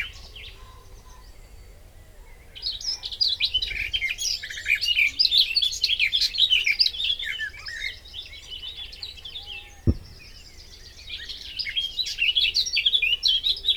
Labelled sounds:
Garden Warbler (Sylvia borin)
- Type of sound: song